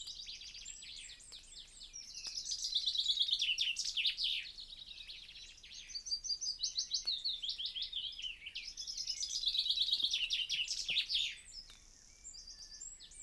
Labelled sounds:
Common Chaffinch (Fringilla coelebs)
- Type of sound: song